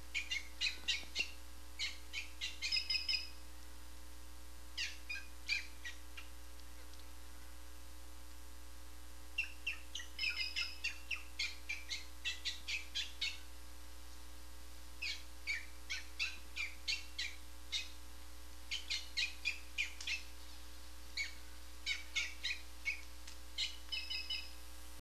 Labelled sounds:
White-naped Jay (Cyanocorax cyanopogon)